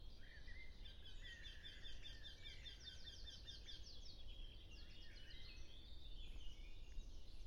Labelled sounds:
Eurasian Wryneck (Jynx torquilla)
- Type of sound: song
- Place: Mantinge, Midden-Drenthe, Drenthe, Netherlands
- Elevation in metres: 20
- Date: 2020-05-10 09:00